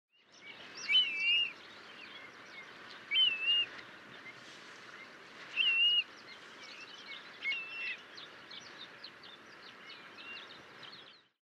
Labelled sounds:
Grey Plover (Pluvialis squatarola)
- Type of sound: call
- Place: West Coast NP, Langebaan, Western Cape, South Africa
- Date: 2017-09-25 08:00